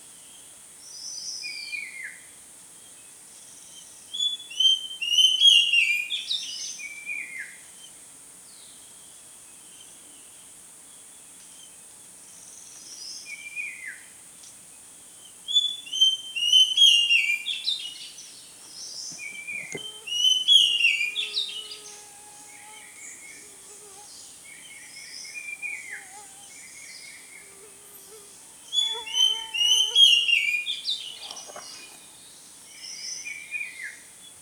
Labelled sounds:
Blue-black Grosbeak (Cyanoloxia cyanoides)
- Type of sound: song